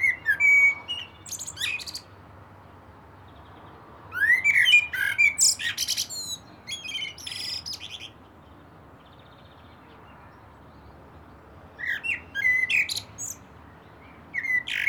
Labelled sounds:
Common Blackbird (Turdus merula)